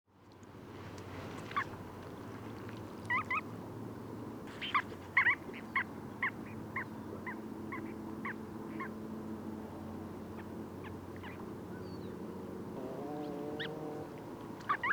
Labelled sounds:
Red Knot (Calidris canutus)
- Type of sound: call
- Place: Mullsjön, Hjo, Västergötland, Sweden
- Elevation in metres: 130
- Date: 2013-09-07 10:36